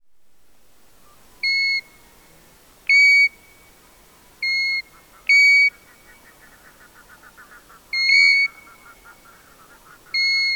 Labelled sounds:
European Golden Plover (Pluvialis apricaria)
- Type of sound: alarm call
- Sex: female, male
- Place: Iso Tolkansuo, Utajärvi, Pohjois-Pohjanmaa, Finland
- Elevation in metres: 130
- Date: 2021-07-14 04:05
- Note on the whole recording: A pair of Golden Plovers alarming